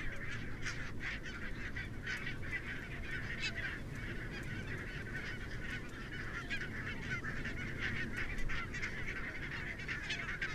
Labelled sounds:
Barnacle Goose (Branta leucopsis)